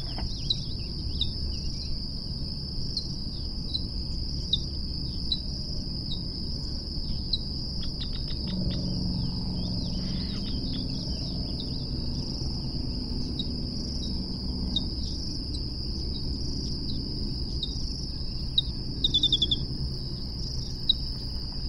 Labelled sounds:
Grey-breasted Crake (Laterallus exilis)
- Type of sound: call